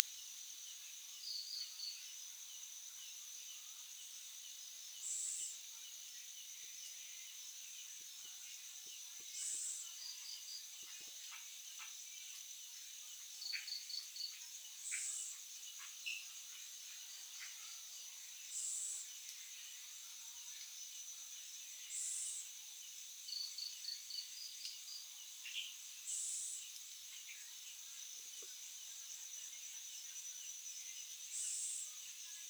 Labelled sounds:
Sunda Scops Owl (Otus lempiji)
- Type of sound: begging call
- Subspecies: lempiji
- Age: juvenile
- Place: Kecamatan Pakem, Kabupaten Sleman, Daerah Istimewa Yogyakarta, Indonesia
- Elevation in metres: 460
- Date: 2023-09-11 21:11
- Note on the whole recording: High-pitch shriek. A nestling calling from nest hole. High pass filter at 4000Hz 12dB, noise reduction, normalized to -3dB